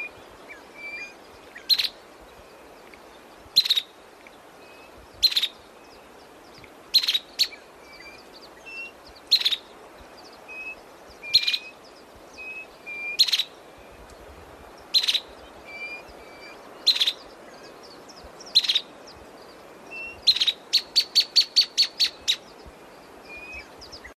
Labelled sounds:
White-throated Tyrannulet (Mecocerculus leucophrys)